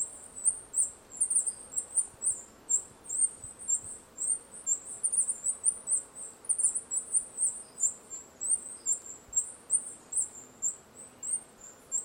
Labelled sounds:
Grey-chinned Hermit (Phaethornis griseogularis)
- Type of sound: song